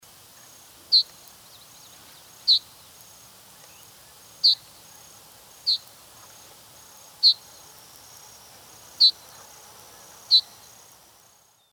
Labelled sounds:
Stripe-tailed Yellow Finch (Sicalis citrina)
- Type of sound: call
- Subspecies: citrina
- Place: Itirapina, SP, Brazil
- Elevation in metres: 750
- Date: 2001-04-19 08:45